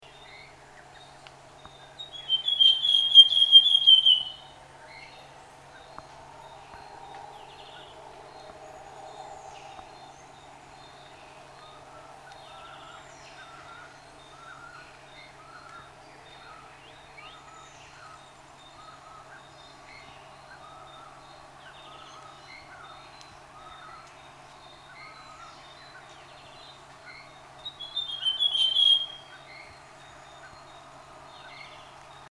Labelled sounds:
Amazonian Grosbeak (Cyanoloxia rothschildii)
- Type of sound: song
- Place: Parauapebas, Para, Brazil
- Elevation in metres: 440
- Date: 2020-03-02 07:00